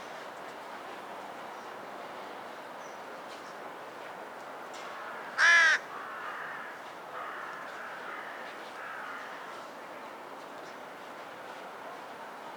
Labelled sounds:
Carrion Crow (Corvus corone)
- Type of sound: call